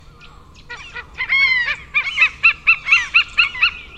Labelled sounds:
White-tailed Eagle (Haliaeetus albicilla)
- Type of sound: song
- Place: Södermanland, Sweden
- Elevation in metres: 50
- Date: 2016-06-20 00:00
- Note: SNR 48dB(ISO/ITU), calculated manually superceding SNRisoITUmacroV1 and not fully consistent with it